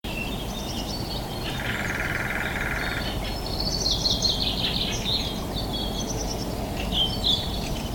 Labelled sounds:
Lesser Spotted Woodpecker (Dryobates minor)
- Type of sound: drumming
- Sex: male
- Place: Jyväskylä, Central Finland, Finland
- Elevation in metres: 30
- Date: 2021-04-21 6:15